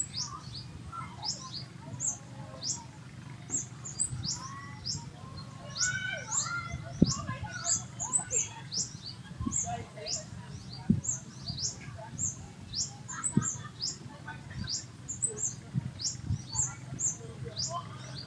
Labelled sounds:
Purple-throated Sunbird (Leptocoma sperata)
- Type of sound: call